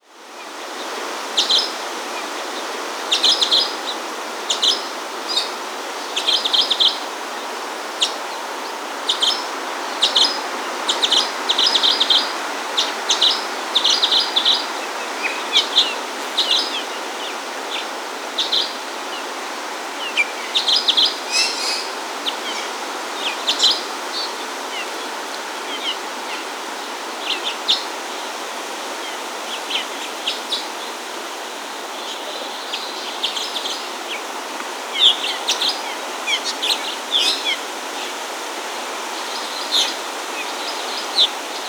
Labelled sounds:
Hawaii Amakihi (Chlorodrepanis virens)
- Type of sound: call, song
- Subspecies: wilsoni
- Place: Hosmer Grove, Haleakala N. P., Maui, Hawaiian Is., USA, United States
- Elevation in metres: 2000
- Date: 2016-06-14 07:42